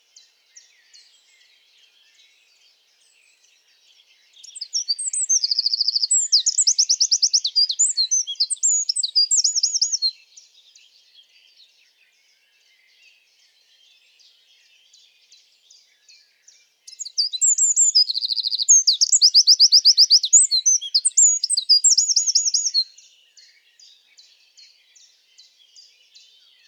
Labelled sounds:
Eurasian Wren (Troglodytes troglodytes)
- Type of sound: song